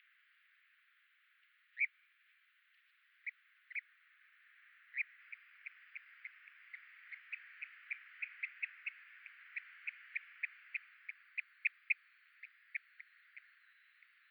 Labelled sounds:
European Nightjar (Caprimulgus europaeus)
- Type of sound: call
- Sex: female, male
- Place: Arnhem, Arnhem, Gelderland, Netherlands
- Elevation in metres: 50
- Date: 2016-07-07 22:34
- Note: a pair calling while flying around. Undisturbed by me